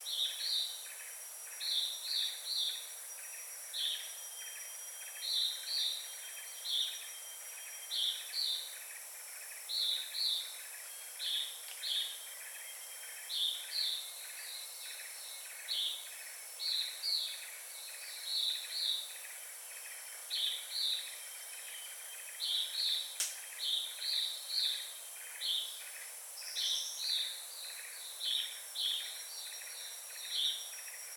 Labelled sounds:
Yellow-bellied Bulbul (Alophoixus phaeocephalus)
- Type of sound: call
- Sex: female, male
- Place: SAFE project, Sabah, Borneo, Malaysia
- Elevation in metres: 380
- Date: 2018-02-26 11:20
- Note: Recorded in a 100ha forest fragment